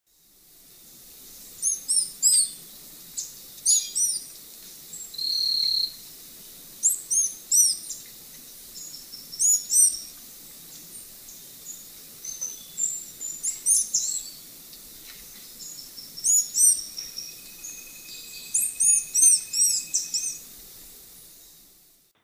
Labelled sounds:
Glistening-green Tanager (Chlorochrysa phoenicotis)
- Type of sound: call
- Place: Esmeraldas: San Vicente Alto, Cordillera de Lachas, Cotacachi-Cayapas Ecological Reserve, Ecuador
- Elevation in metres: 1750